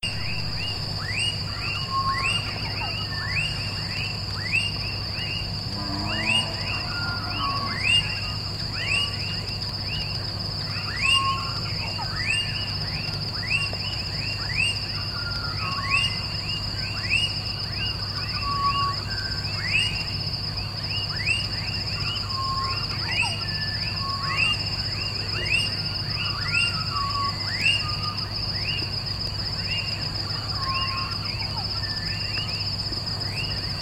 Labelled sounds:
Blue-faced Honeyeater (Entomyzon cyanotis)
- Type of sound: dawn song
- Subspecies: griseigularis
- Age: adult
- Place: Musgrave Roadhouse, Queensland, Australia
- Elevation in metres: 80
- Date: 2014-09-23 05:00
- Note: Dawn vocals from Blue-faced Honeyeater at the Roadhouse